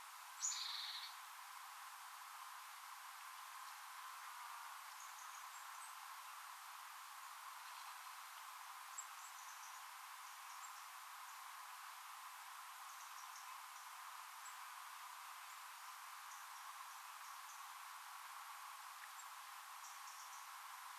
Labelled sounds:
Eurasian Blue Tit (Cyanistes caeruleus)
- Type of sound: alarm